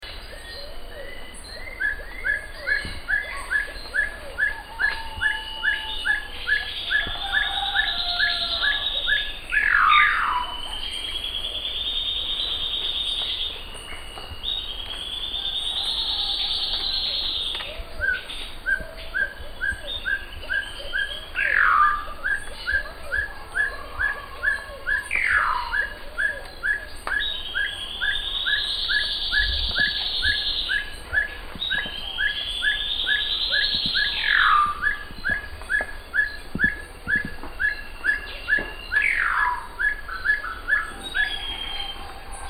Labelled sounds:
Black Bushbird (Neoctantes niger)
- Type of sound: song
- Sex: male
- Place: Carauari, State of Amazonas, Brazil
- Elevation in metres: 100
- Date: 2014-12-03 09:30